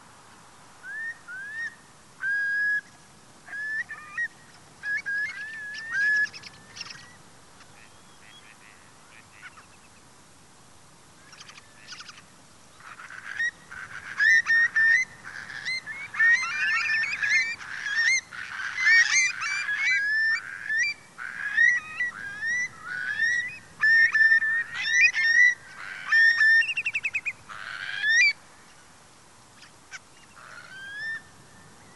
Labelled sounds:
Eurasian Curlew (Numenius arquata)
- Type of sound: flight call
- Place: Coddstown, Wexford, County Wexford, Ireland
- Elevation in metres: 0
- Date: 2022-05-02 07:30